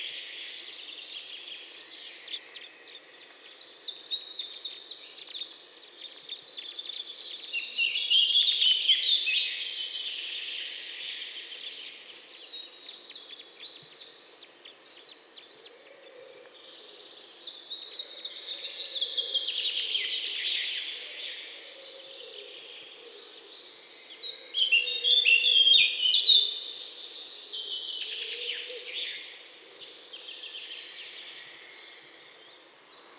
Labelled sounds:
Red Crossbill (Loxia curvirostra)